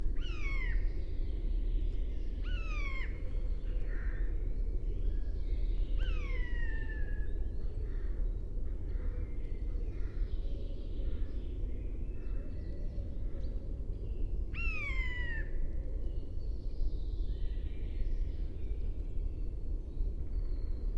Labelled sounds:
Common Buzzard (Buteo buteo)
- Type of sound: Flight Call
- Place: Tyresta National Park, Sweden
- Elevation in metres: 20
- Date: 2012-03-26
- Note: A displaying bird over the forest